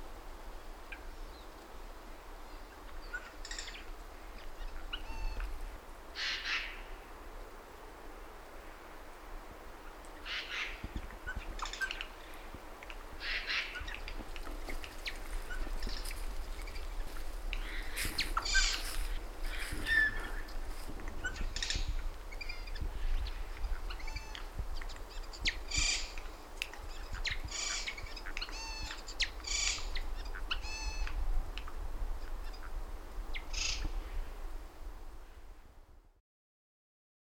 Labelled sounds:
Eurasian Jay (Garrulus glandarius)